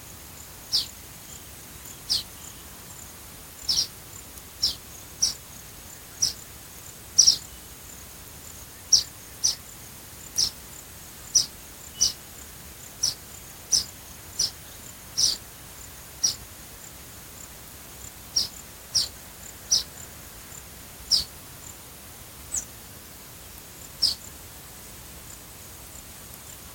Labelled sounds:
Streaked Weaver (Ploceus manyar)